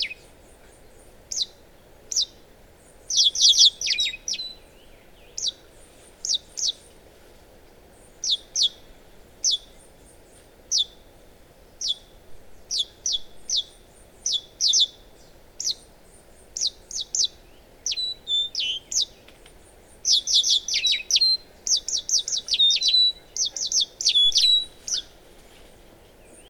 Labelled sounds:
Apo Myna (Goodfellowia miranda)
- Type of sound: call